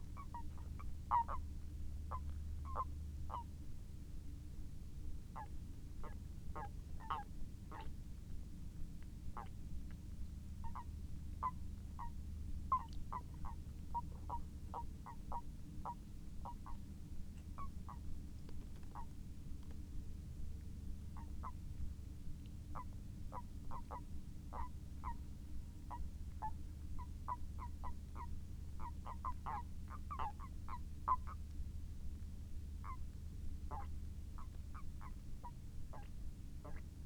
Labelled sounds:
Common Toad (Bufo bufo)
- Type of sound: advertisement call